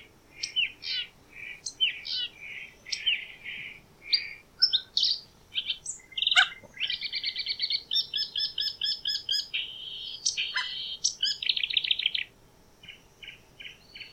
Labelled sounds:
Marsh Warbler (Acrocephalus palustris)
- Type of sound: song